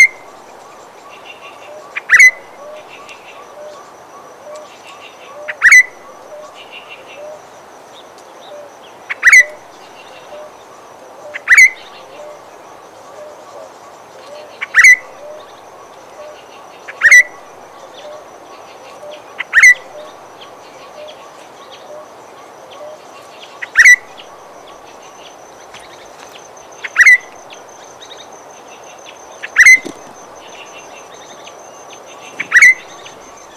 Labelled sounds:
Long-billed Wren (Cantorchilus longirostris)
- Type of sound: call